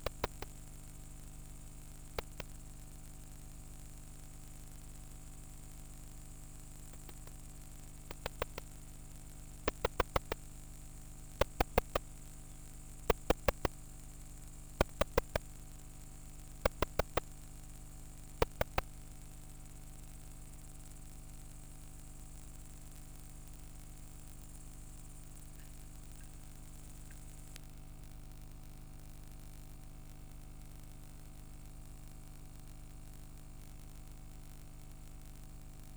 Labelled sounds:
Saw-tailed Bush-cricket (Barbitistes serricauda)
- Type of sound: calling song